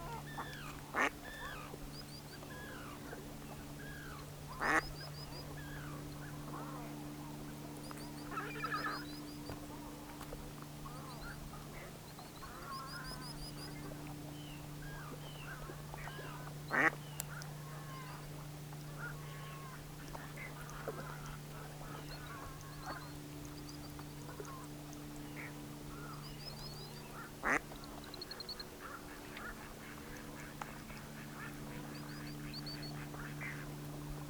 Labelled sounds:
Mallard (Anas platyrhynchos)
- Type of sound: call